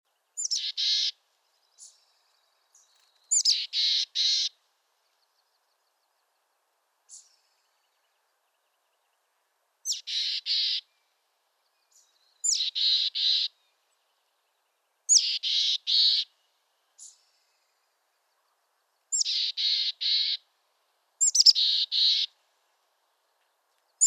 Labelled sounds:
Mountain Chickadee (Poecile gambeli)
- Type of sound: call
- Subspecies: gambeli
- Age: adult
- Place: Agua Chiquita area, Sacramento Mountains, Otero County, New Mexico, United States
- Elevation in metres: 2900
- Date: 2020-06-18 17:44